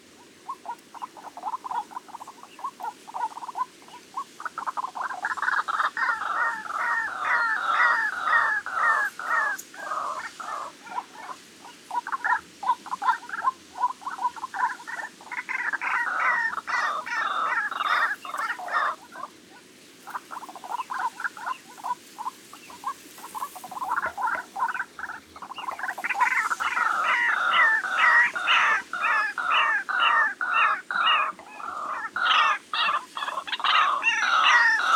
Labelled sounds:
White-breasted Waterhen (Amaurornis phoenicurus)
- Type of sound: duet
- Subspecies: phoenicurus
- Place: Mai Po NR, Hong Kong, China
- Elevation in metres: 0
- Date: 2012-03-17 18:00
- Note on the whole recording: Reed marsh. Normalised, 8dB NR. On the occasions I have seen birds giving this vocalisation, there are always two and it seems to be for pair-bonding. Possibly it's rival males, but it doesn't seem like that